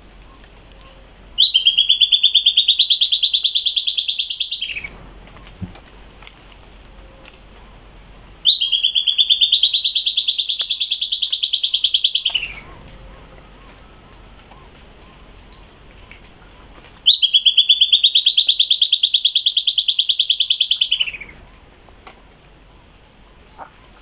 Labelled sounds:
Silvered Antbird (Sclateria naevia)
- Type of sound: song